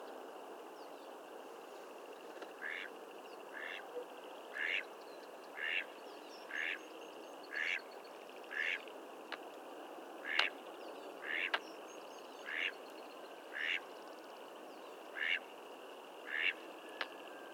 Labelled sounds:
Mexican Duck (Anas diazi)
- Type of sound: call
- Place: Parque Estatal Sierra Morelos, Toluca de Lerdo, Toluca, Estado de México, Mexico
- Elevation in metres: 2700
- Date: 2021-10-27 07:30
- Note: wildtronics mono amplified TAscam Dr05 fog, I saw the silhouette but no more.. I know, sure, Mexican Duck